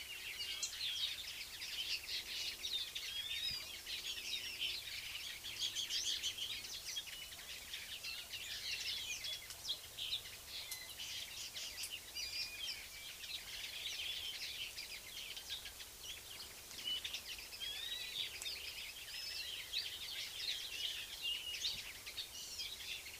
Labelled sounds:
Common Linnet (Linaria cannabina)